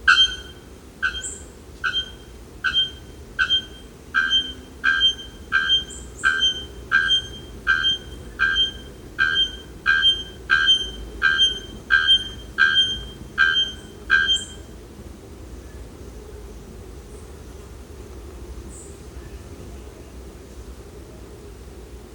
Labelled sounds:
Bare-throated Bellbird (Procnias nudicollis)
- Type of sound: song